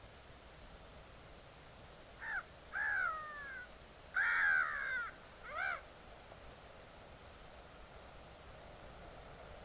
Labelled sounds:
Black-headed Gull (Chroicocephalus ridibundus)
- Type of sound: nocturnal flight call
- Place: Derrynafinnia, County Cork, Ireland
- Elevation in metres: 0
- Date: 2021-06-30 00:00